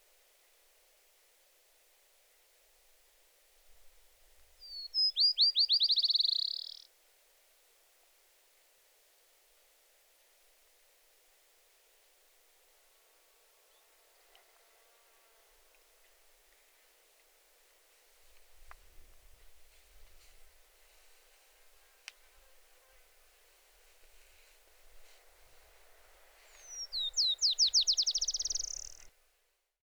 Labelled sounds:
Black-chinned Sparrow (Spizella atrogularis)
- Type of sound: song